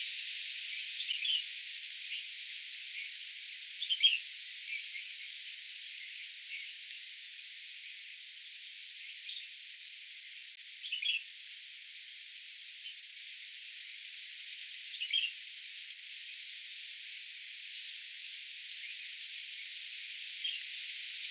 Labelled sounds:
Red-whiskered Bulbul (Pycnonotus jocosus)
- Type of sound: call